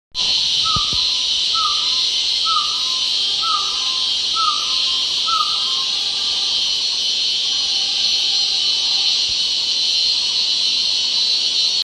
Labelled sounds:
Hainan Partridge (Arborophila ardens)
- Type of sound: song
- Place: Jianfengling Nature Reserve, Hainan Island, China
- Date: 2013-06-06